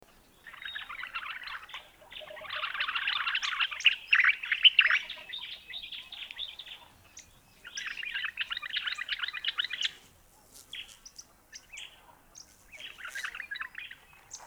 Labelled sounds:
Dodson's Bulbul (Pycnonotus dodsoni)
- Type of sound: call, song
- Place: Negele - Filtu Road, 32 km east of Negele, Ethiopia
- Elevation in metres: 1200
- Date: 2015-01-04 11:20
- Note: natural vocalization; song and calls from a pair of birds, given when one the pair flew in to the tree where the other was located. Both were perched near the top of a fairly large tree in dense thornscrub